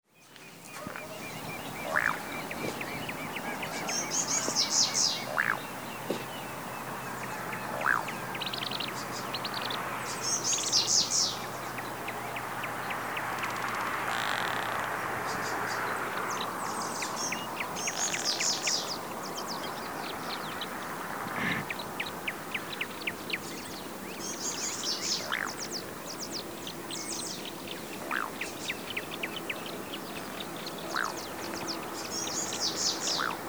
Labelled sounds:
Croaking Ground Dove (Columbina cruziana)
- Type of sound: song
- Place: Alamala, Catamayo, Loja, Ecuador
- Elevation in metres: 1700
- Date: 2018-07-07 07:00